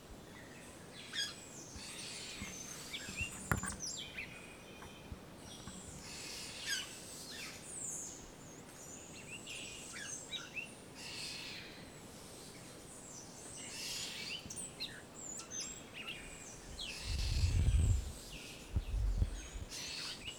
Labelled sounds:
Brown Trembler (Cinclocerthia ruficauda)
- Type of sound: song, sub or whisper song
- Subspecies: tremula
- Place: Saba, Netherlands
- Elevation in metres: 500
- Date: 2013-02-18 07:45